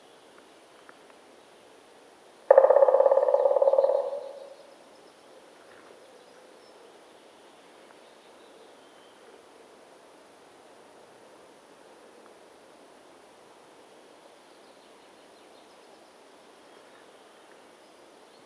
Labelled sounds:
Black Woodpecker (Dryocopus martius)
- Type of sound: drumming
- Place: Het Greveld, Netherlands
- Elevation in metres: 40
- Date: 2020-04-30 09:30